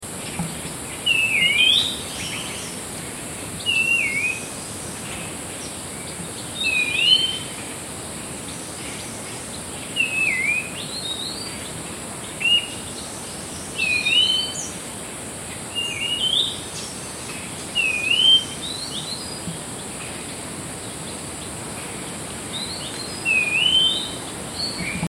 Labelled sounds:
Streaked Wren-Babbler (Gypsophila brevicaudata)
- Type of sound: song
- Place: Pang Ta Wai, Pang Sila Thong District, Kamphaeng Phet(Chong-Yen), Thailand
- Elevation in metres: 1340
- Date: 2014-02-18 18:00
- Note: 2 birds came together on ground